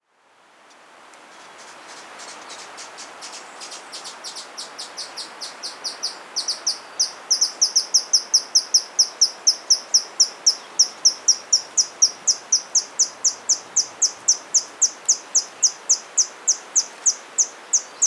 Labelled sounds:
Rufous-tailed Hummingbird (Amazilia tzacatl)
- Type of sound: call
- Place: Hornito, Gualaca, Provincia de Chiriquí, Panama
- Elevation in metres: 1200
- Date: 2020-03-17 16:30